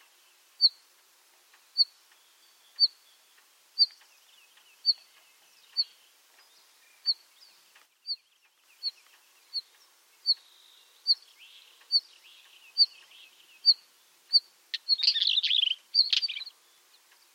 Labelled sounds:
Northern Wheatear (Oenanthe oenanthe)